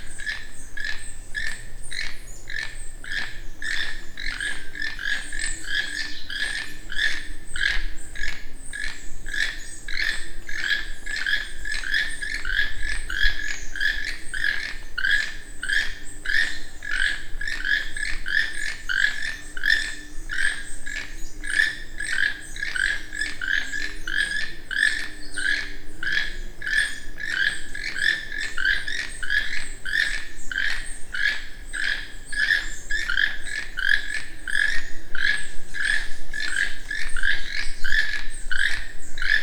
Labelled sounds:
Keel-billed Toucan (Ramphastos sulfuratus)
- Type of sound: song